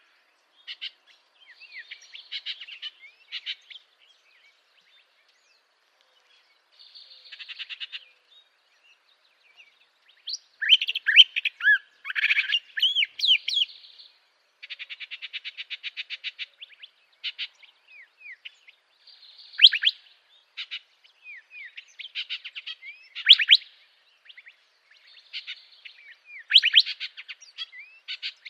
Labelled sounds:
Curve-billed Thrasher (Toxostoma curvirostre)